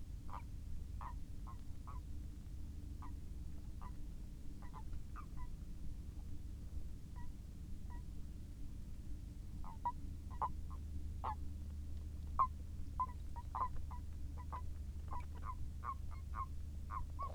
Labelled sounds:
Common Toad (Bufo bufo)
- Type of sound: advertisement call